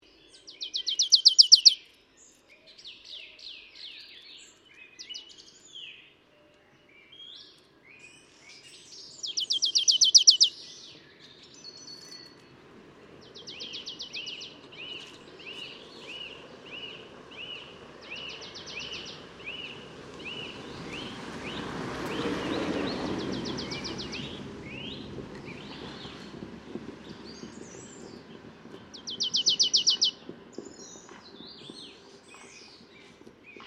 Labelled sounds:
Marsh Tit (Poecile palustris)
- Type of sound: song
- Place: Bialowieza, Poland
- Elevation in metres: 170
- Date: 2012-05-18 00:00